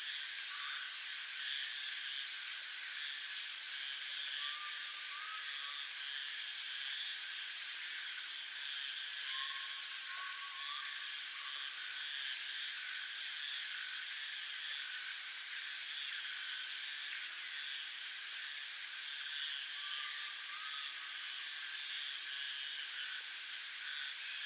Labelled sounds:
Tropical Kingbird (Tyrannus melancholicus)
- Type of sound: song